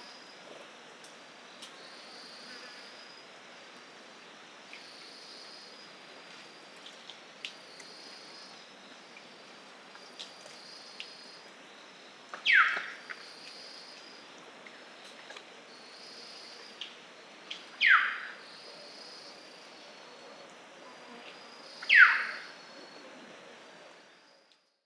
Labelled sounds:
Black-hooded Oriole (Oriolus xanthornus)
- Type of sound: call